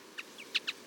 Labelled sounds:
Brambling (Fringilla montifringilla)
- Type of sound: flight call
- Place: La Hague, Manche, Normandie, France
- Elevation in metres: 80
- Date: 2020-10-23 09:30
- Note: Migrateur